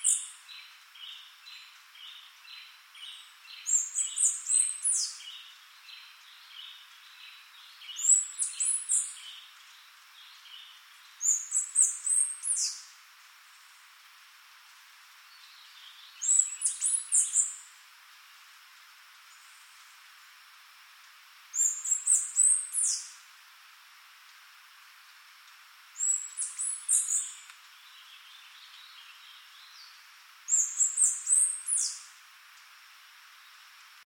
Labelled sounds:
Chestnut-capped Brushfinch (Arremon brunneinucha)